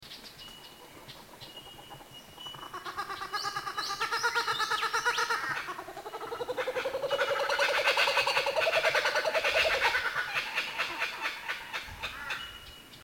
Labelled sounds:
Laughing Kookaburra (Dacelo novaeguineae)
- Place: Kenilworth, Sunshine Coast Regional, Queensland, Australia
- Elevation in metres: 140
- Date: 2021-04-15 10:30
- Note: Several birds calling in thick forest